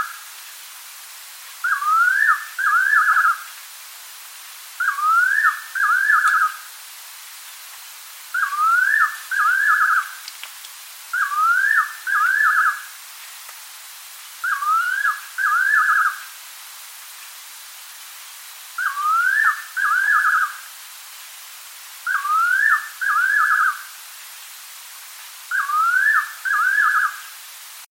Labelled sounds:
Fiery-necked Nightjar (Caprimulgus pectoralis)
- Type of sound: call